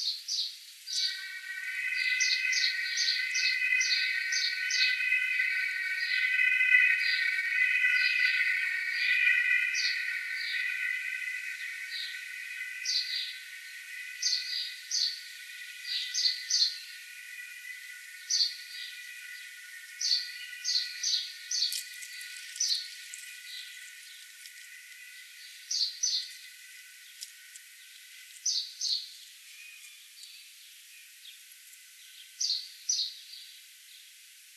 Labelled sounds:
House Sparrow (Passer domesticus)
- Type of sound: song